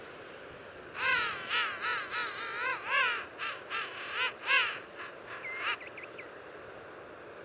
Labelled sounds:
King Penguin (Aptenodytes patagonicus)
- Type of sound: call
- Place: Bahia Inutil, San Clemente, XII Region, Chile
- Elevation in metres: 0
- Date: 2015-04-15 15:00
- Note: adults calling, high pitched call from juvenile bird